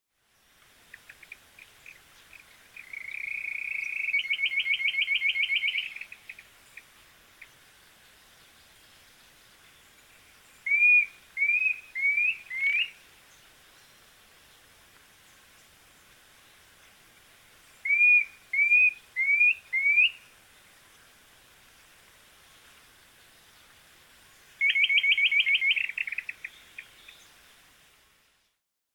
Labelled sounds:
Planalto Tyrannulet (Phyllomyias fasciatus)
- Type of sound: call, song
- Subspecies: brevirostris
- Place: Brazil Itatiaia National Park - Simon Hotel, Brazil
- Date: 2004-02-22